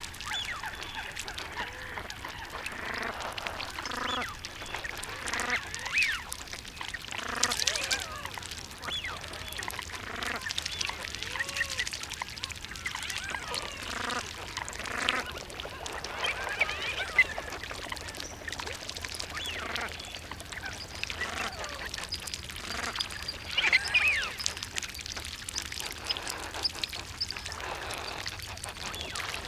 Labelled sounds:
Common Pochard (Aythya ferina)
- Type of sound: call
- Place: Northumberland, England, United Kingdom
- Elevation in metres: 190
- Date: 1994-11-06 06:30